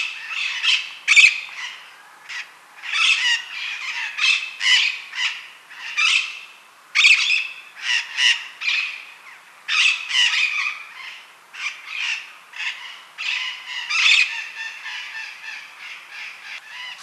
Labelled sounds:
Slender-billed Parakeet (Enicognathus leptorhynchus)
- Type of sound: call perched